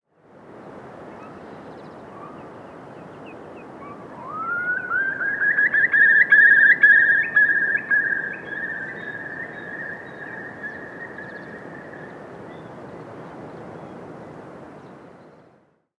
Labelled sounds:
Eurasian Curlew (Numenius arquata)
- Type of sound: song
- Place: Storsjödeltat, Ljungdalen Jämtland, Sweden
- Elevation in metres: 550
- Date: 2022-06-02 09:00